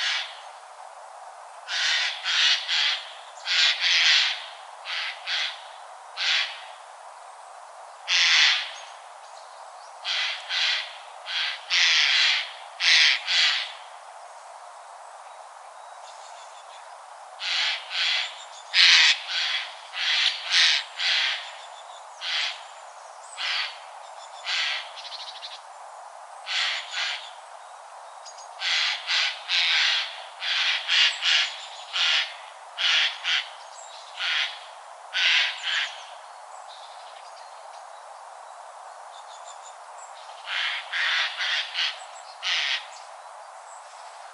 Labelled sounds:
Eurasian Jay (Garrulus glandarius)